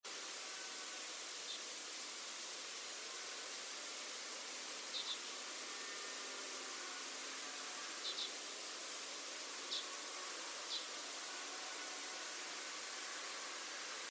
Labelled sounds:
Lesser Redpoll (Acanthis cabaret)
- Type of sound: nocturnal flight call
- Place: Great Britain (near Stirling), Stirling, Scotland, United Kingdom
- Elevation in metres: 10
- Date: 2020-10-17 01:30